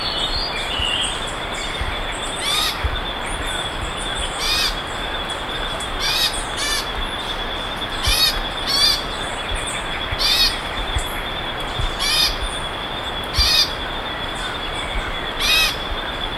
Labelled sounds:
Slaty-backed Nightingale-Thrush (Catharus fuscater)
- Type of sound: call
- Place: San Isidro area, Barinas 1400 -, Venezuela
- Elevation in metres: 1600
- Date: 1995-02-28 07:45